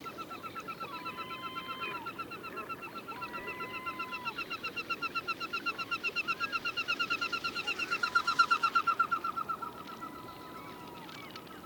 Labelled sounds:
Common Goldeneye (Bucephala clangula)
- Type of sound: flight
- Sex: male
- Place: Northumberland, England, United Kingdom
- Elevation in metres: 190
- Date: 2001-02-08 08:30
- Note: wingbeat